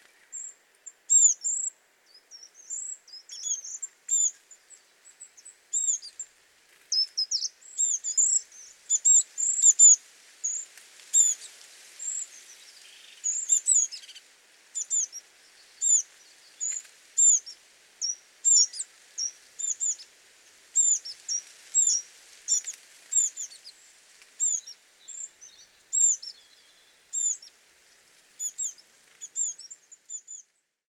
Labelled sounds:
European Crested Tit (Lophophanes cristatus)
- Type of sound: begging call